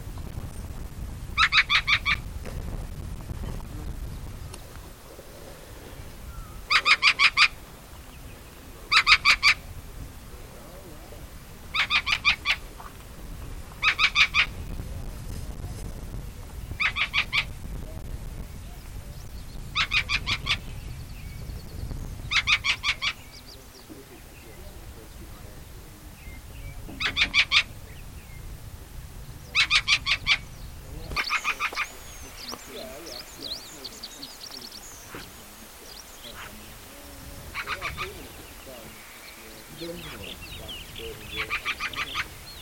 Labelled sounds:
Black-rumped Magpie (Pica bottanensis)
- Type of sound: call
- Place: Kanda Shan Pass, Qinghai, China
- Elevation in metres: 4300
- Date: 2014-07-07 07:30